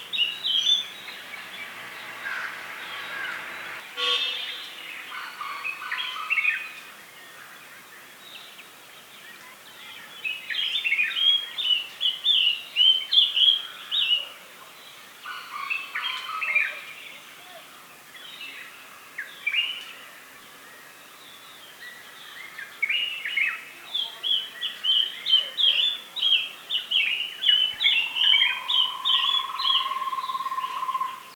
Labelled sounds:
Nilgiri Flycatcher (Eumyias albicaudatus)
- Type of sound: song